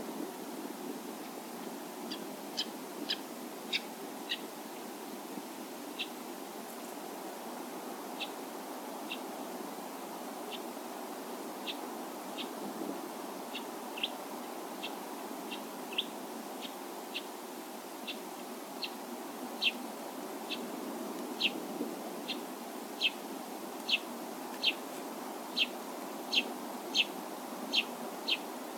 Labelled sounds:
Eurasian Tree Sparrow (Passer montanus)